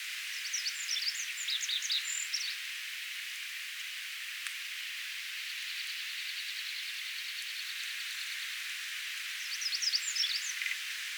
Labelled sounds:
Olive-backed Pipit (Anthus hodgsoni)
- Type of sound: song
- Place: Baikal Ringing Station, Tankhoy, Irkutsk, Russian Federation
- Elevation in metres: 440
- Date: 2018-06-06 08:51